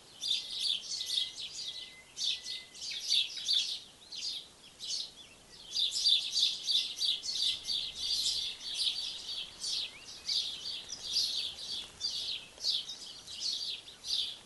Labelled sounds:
House Sparrow (Passer domesticus)